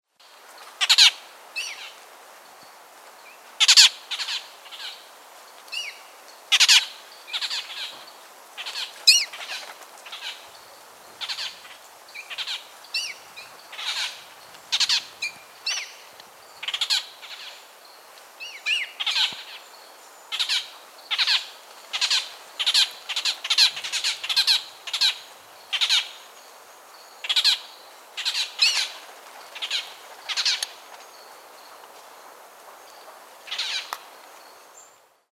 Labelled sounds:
Austral Blackbird (Curaeus curaeus)
- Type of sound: song
- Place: Termas de Chillan, VIII Region, Chile
- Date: 2002-11-11